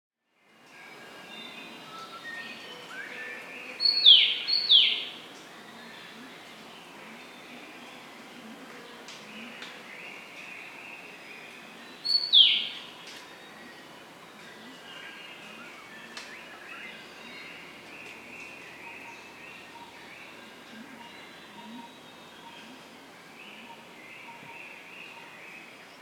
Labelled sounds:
Buff-breasted Babbler (Pellorneum tickelli)
- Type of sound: song
- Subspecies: tickelli
- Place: Fraser's Hill, Pahang, Malaysia
- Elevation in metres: 1200
- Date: 2019-09-15 10:00